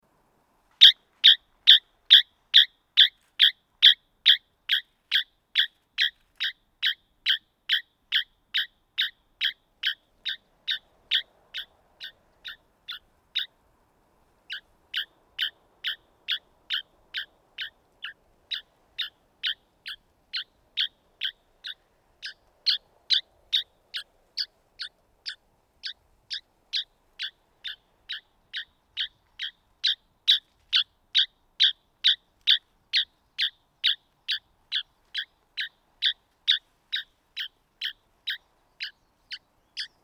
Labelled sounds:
Neblina Tapaculo (Scytalopus altirostris)
- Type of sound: song
- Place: Abra Barro Negro, Amazonas, Peru
- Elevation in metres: 4000
- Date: 2012-10-29 11:00
- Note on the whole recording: song in response to playback from a bird at close range as it sat in a small bush at the edge of a grassy slope. First part of the song missing in this cut